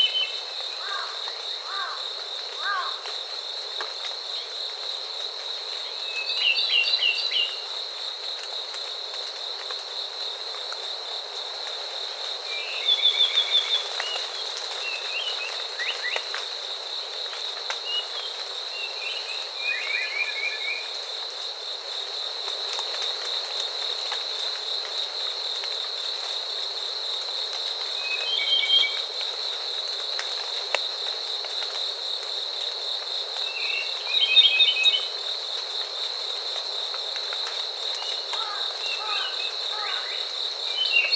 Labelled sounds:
Ryukyu Robin (Larvivora komadori)
- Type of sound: song